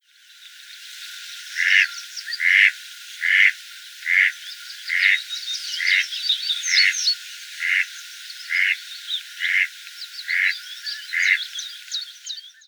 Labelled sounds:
Mallard (Anas platyrhynchos)
- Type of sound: call
- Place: Fieler Moor, Dithmarschen, Schleswig-Holstein, Germany
- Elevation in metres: 0
- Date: 2013-04-18 07:52
- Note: Sound was trapped in degenerated bogland with reeds, ditches and shrubs